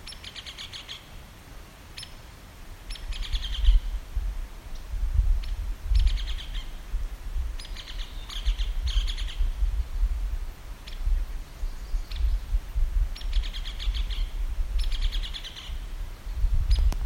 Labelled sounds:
Hairy Woodpecker (Leuconotopicus villosus)
- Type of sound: alarm call